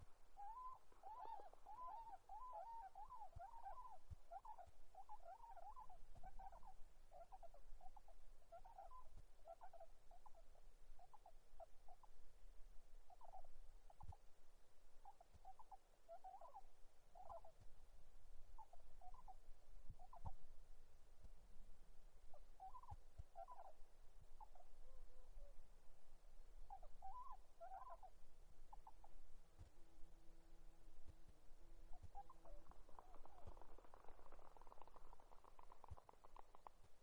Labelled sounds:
Tundra Swan (Cygnus columbianus)
- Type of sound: call
- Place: Itkillik Lake, Alaska, United States
- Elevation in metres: 686
- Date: 2019-06-21
- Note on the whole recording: Site located on the eastern shoreline of Itkillik Lake, approximately 35 meters from the water. Gently sloping terrain above the site was drained by numerous small seepages and creeks. Viereck Class II.C.2.b. Open Mixed Low Shrub - Sedge Tussock Tundra Scrub